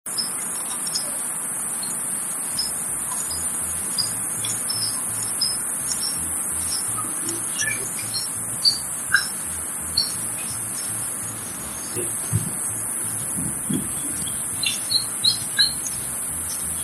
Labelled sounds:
Spotted Sandpiper (Actitis macularius)
- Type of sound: song
- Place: Ipojuca, Pernambuco, Brazil
- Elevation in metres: 10
- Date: 2018-02-21 11:27